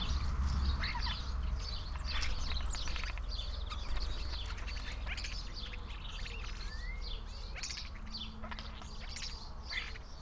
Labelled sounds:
Common Starling (Sturnus vulgaris)
- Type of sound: call, flight call, song, wing beats
- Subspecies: vulgaris
- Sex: female, male
- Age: juvenile
- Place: Ryedale District, (near Helperthorpe), North Yorkshire, England, United Kingdom
- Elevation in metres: 80
- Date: 2019-08-09 06:35
- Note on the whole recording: Starling song ... calls ... SASS on a tripod ... background noise ... traffic lots ... birds flocking in a hedgerow ... mimicry ... whistling ... creaking ... squeaking ... purring ... grating ... dry rolling and rippling calls ... etc ... from HoWBP